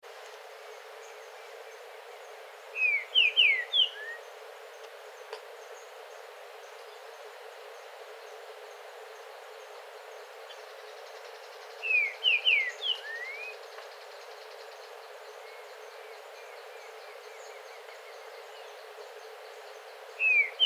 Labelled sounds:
Green-winged Saltator (Saltator similis)
- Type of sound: song
- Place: Parna Caparaó, Alto Caparaó, Minas Gerais, Brazil
- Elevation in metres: 1845
- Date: 2016-10-31 08:00